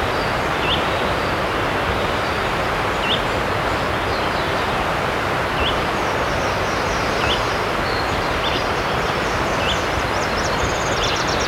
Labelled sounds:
Olive-chested Flycatcher (Myiophobus cryptoxanthus)
- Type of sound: dawn song